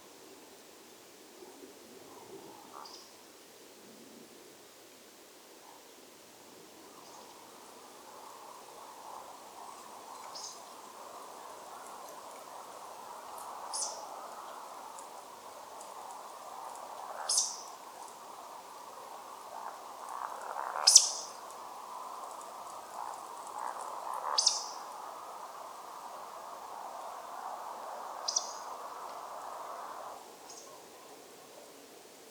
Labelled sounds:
Eurasian Woodcock (Scolopax rusticola)